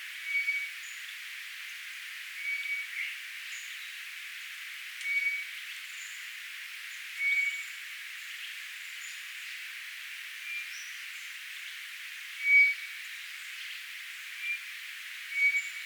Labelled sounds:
Dark Batis (Batis crypta)
- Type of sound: call